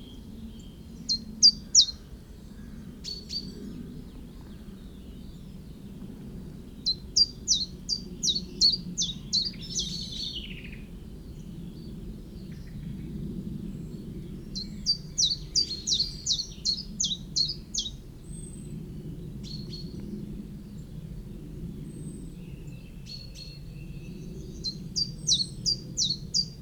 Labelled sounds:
Common Chiffchaff (Phylloscopus collybita)
- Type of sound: song